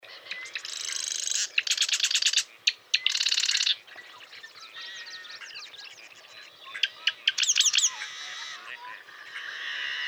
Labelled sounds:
Marsh Wren (Cistothorus palustris)
- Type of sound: song
- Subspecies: iliacus
- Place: Bowdoin National Wildlife Refuge, Phillips Co., Montana, United States
- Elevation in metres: 600
- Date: 2014-06-06 06:53